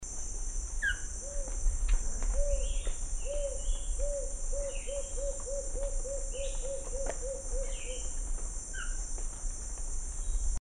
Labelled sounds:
Purple-capped Fruit Dove (Ptilinopus ponapensis)
- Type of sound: song
- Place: Mt. Winipot, Tol, Chuuk, Micronesia
- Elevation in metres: 160
- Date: 1993-07-26